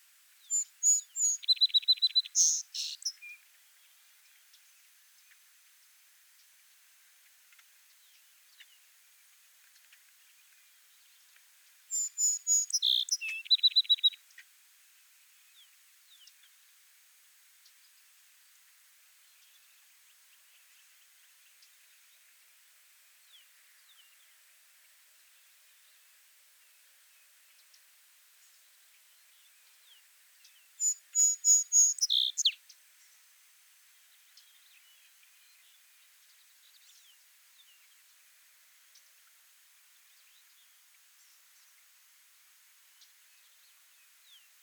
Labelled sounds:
Song Sparrow (Melospiza melodia)
- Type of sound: song